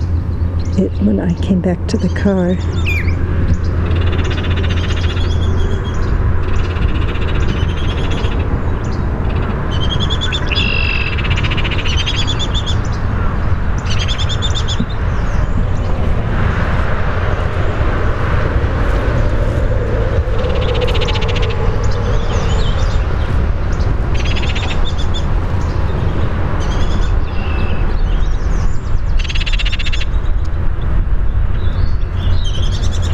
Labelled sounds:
Baltimore Oriole (Icterus galbula)